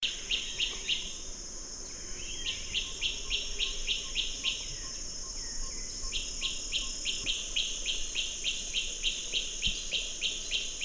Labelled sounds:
Grey Apalis (Apalis cinerea)
- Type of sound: song
- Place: The Neck, Bwindi NP, Kinkiizi, Kanungu, Western Region, Uganda
- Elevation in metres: 1500
- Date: 2020-03-05 14:00